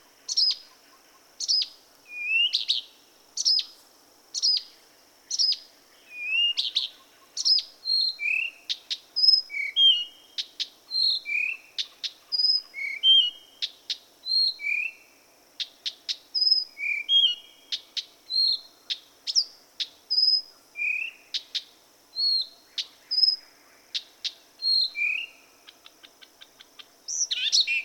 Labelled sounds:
Blyth's Reed Warbler (Acrocephalus dumetorum)